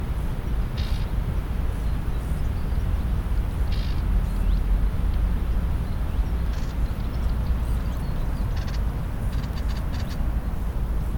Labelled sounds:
Eurasian Reed Warbler (Acrocephalus scirpaceus)
- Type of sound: alarm call, call
- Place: Piazzola elisoccorso (near Località Produttiva I), Provincia autonoma di Trento, Trentino-Alto Adige, Italy
- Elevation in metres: 220
- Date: 2021-09-18 11:10